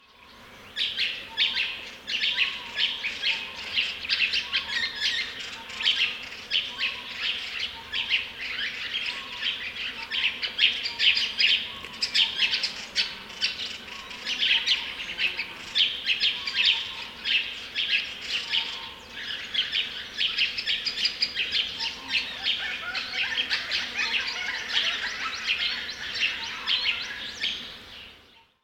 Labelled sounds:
White-browed Woodswallow (Artamus superciliosus)
- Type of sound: call
- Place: Glen Alice, New South Wales, Australia
- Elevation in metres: 950
- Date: 2013-11-14 15:30